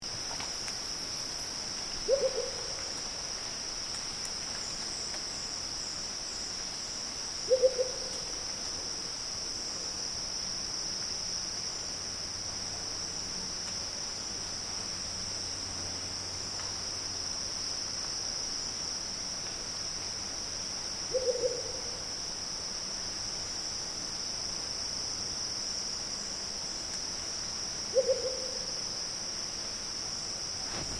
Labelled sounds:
Black-faced Coucal (Centropus melanops)
- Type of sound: song
- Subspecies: melanops
- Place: Mindanao; Zamboanga, Pasonanca Watershed Reserve, Japa, Philippines
- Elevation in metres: 500
- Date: 2009-12-13
- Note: Previously published on AVoCet as AV10887. Certainty: 100%. ID determined by: not specifically indicated; recordist normally sees birds recorded and indicates if any question. GPS: recordist's estimate